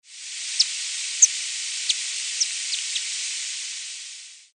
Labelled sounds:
Plumbeous Sierra Finch (Geospizopsis unicolor)
- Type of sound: song
- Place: PN Quebrada del Condorito, Cordoba, Argentina
- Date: 2007-05-31